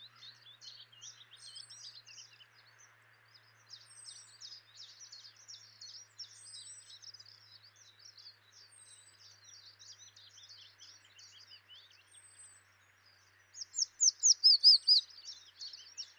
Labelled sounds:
Willow Warbler (Phylloscopus trochilus)
- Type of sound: song